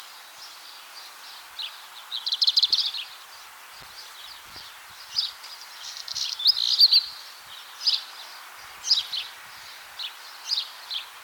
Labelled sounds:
Black Redstart (Phoenicurus ochruros)
- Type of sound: song
- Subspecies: gibraltariensis
- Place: Satteins, Feldkirch, Vorarlberg, Austria
- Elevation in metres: 500
- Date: 2019-05-07 17:00